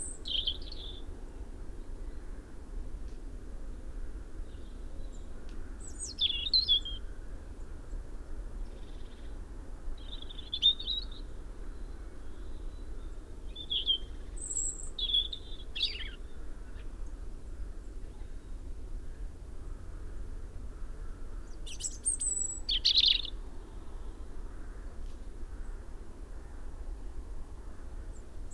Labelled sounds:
European Robin (Erithacus rubecula)
- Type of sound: song
- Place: Ryedale District (near West Lutton), North Yorkshire, England, United Kingdom
- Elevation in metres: 100
- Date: 2018-01-22 08:21